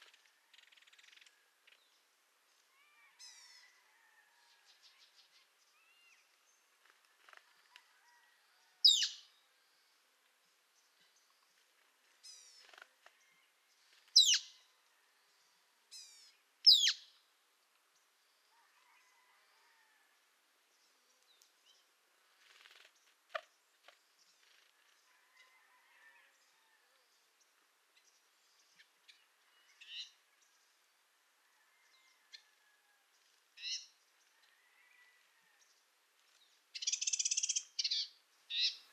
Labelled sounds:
Warbling Vireo (Vireo gilvus)
- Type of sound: call